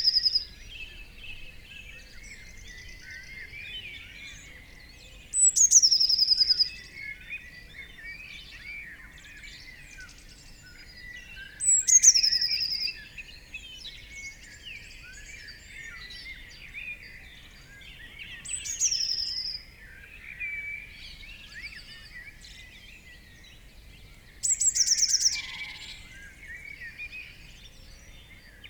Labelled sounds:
Eurasian Blue Tit (Cyanistes caeruleus)
- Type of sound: call